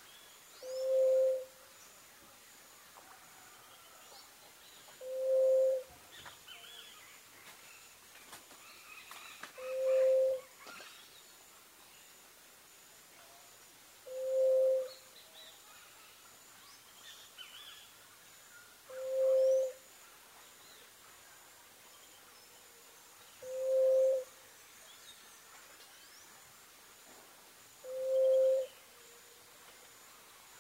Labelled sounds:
Grey-fronted Dove (Leptotila rufaxilla)
- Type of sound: song